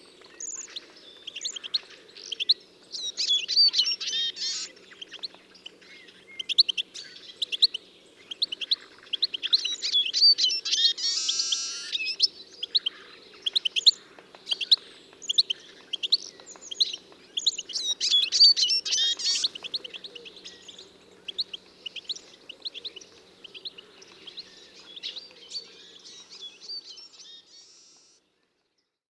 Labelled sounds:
European Goldfinch (Carduelis carduelis)